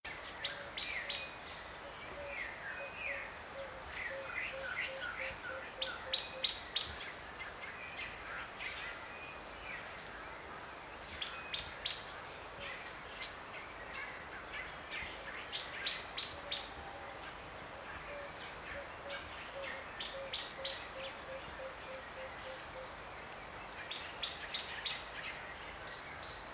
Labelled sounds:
Grey-backed Camaroptera (Camaroptera brevicaudata)
- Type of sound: song
- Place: Yaounde, Bastos, near to WWF headquarters, Cameroon
- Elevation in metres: 800
- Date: 2019-02-28 07:00